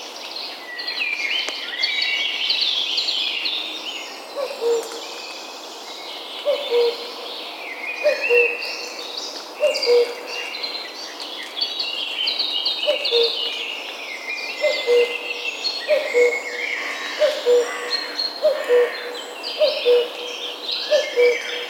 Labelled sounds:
Common Cuckoo (Cuculus canorus)
- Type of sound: song